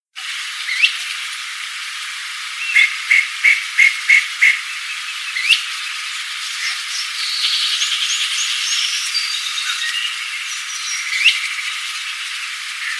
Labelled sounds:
Nutting's Flycatcher (Myiarchus nuttingi)
- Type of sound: call
- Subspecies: inquietus
- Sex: male
- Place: Sandy Wash, Bill Williams River National Wildlife Refuge, Mohave County, Arizona, United States
- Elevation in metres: 150
- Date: 2015-06-23 06:00
- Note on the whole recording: Same individual as XC278012. Pair seen, male having territorial disputes with Brown-crested and Ash-throated Flycatchers. Amplification, low and high-pass filters used in Audacity. Probably same individual as XC278008, XC278009, XC278010, and XC278011 (same area as these detections on 15 June, likely a pair defending a territory)